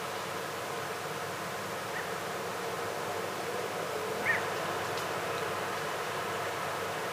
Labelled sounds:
Little Bittern (Ixobrychus minutus)
- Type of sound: nocturnal flight call
- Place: Montpellier, Hérault, Occitanie, France
- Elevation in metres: 40
- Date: 2023-04-19 00:40